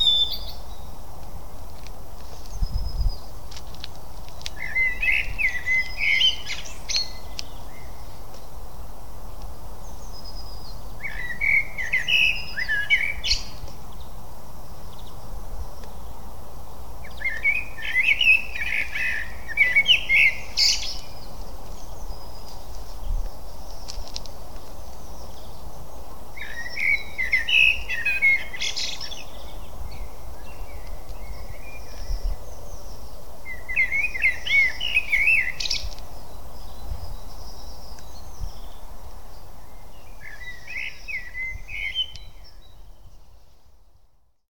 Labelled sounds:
Common Blackbird (Turdus merula)
- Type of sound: song